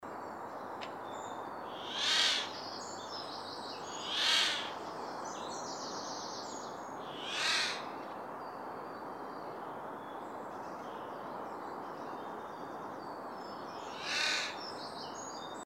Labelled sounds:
Eurasian Jay (Garrulus glandarius)
- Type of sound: call
- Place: London Borough of Barnet (near London), Greater London, England, United Kingdom
- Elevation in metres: 80
- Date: 2015-04-06 08:00